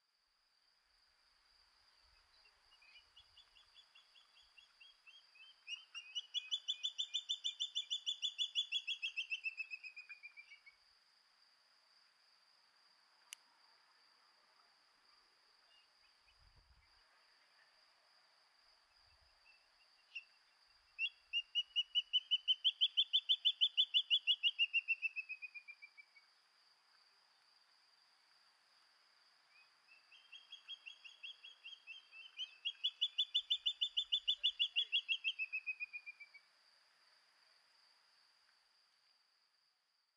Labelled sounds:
Senegal Thick-knee (Burhinus senegalensis)
- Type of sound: song
- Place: Diakhanor, Palmarin, Fatick, Senegal
- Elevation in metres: 0
- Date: 2016-01-30 07:00
- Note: At least two birds calling at dawn